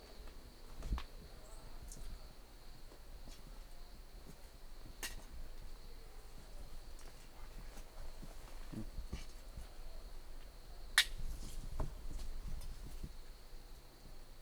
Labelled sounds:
Italian Ornate Bush-cricket (Metaplastes pulchripennis)
- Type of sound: calling song